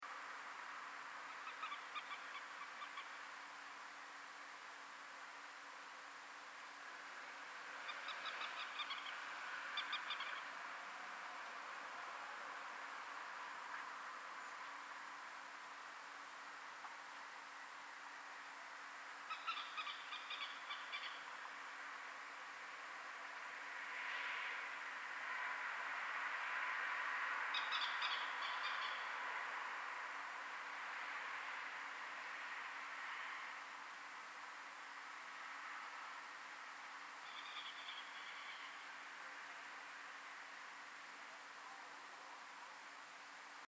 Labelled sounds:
Common Moorhen (Gallinula chloropus)
- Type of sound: flight call
- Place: Mecklenburg-Vorpommern (near Greifswald), Mecklenburg-Vorpommern, Germany
- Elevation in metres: 0
- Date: 2017-03-25 23:30